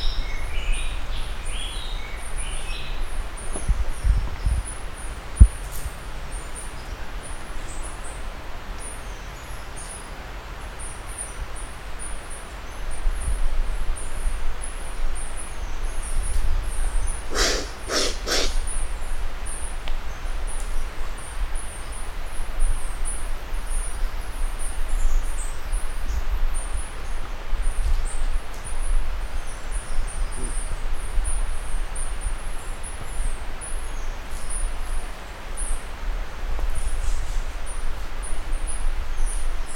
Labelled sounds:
Black Vulture (Coragyps atratus)
- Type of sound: call